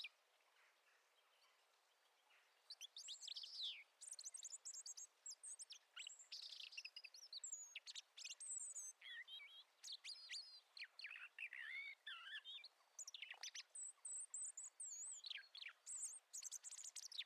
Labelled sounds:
European Robin (Erithacus rubecula)